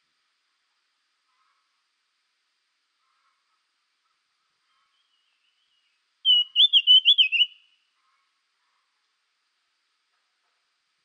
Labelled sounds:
Dusky Fulvetta (Schoeniparus brunneus)